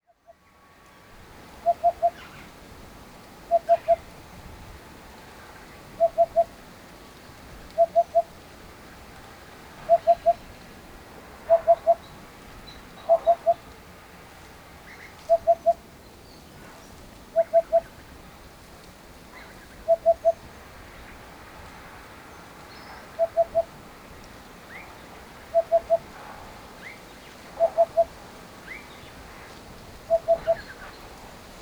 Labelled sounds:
Eurasian Hoopoe (Upupa epops)
- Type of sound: song
- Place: Fengxian Wetlands, Shanghai, China
- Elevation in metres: 0
- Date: 2023-02-19 10:20